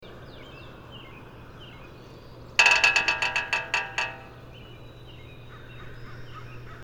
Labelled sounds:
Red-breasted Sapsucker (Sphyrapicus ruber)
- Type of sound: drumming
- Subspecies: ruber
- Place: Brier, Snohomish Co., Washington, United States
- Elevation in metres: 100
- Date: 2011-04-23 06:05
- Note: bird drumming on a road sign